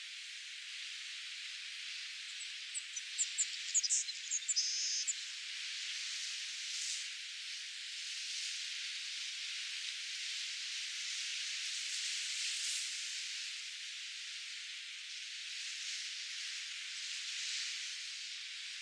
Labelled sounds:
Savannah Sparrow (Passerculus sandwichensis)